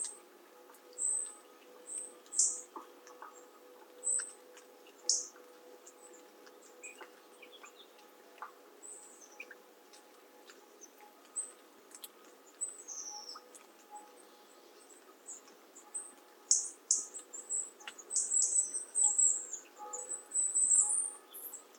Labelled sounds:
Common Firecrest (Regulus ignicapilla)